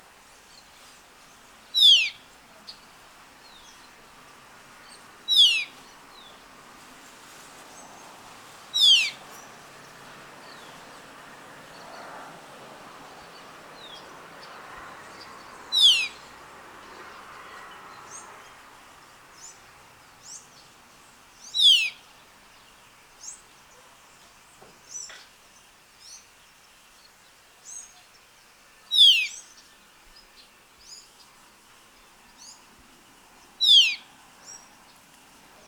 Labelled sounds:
Variable Oriole (Icterus pyrrhopterus)
- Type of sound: call
- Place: Brotas, Brotas, São Paulo, Brazil
- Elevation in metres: 650
- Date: 2019-04-21 08:00
- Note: An adult calling for the juvenil